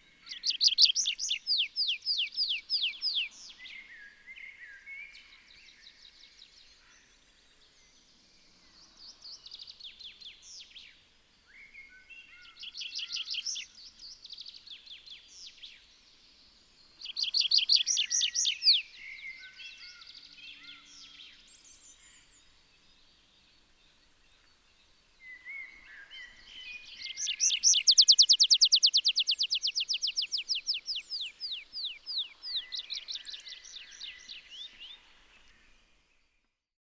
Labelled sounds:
Tree Pipit (Anthus trivialis)
- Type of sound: song